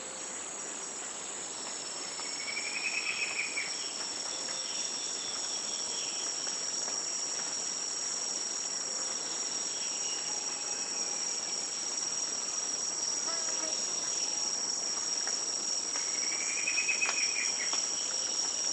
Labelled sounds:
Ancient Antwren (Herpsilochmus gentryi)
- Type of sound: song
- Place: Kapawi Lodge, 170km SE Puyo, Pastaza Province, Ecuador
- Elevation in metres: 250
- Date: 2013-11-07 09:00
- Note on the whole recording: In mature terra firme forest, quite high up